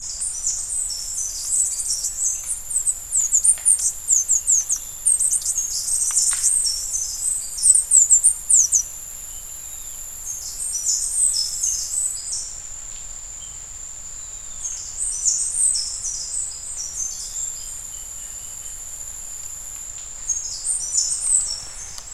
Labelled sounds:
Band-tailed Barbthroat (Threnetes ruckeri)
- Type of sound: song
- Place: Silanche reserve, Pichincha, Ecuador
- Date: 2006-02-25 12:00
- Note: ID certainty 90%. (Archiv. tape 195 side A track 33 seq. B)